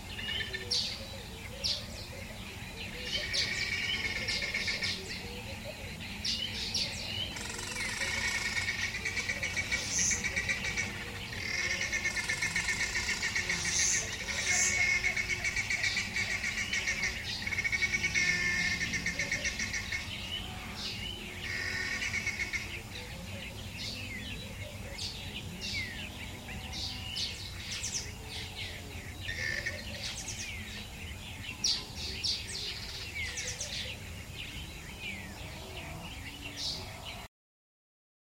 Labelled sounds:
Helmeted Guineafowl (Numida meleagris)
- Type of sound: alarm call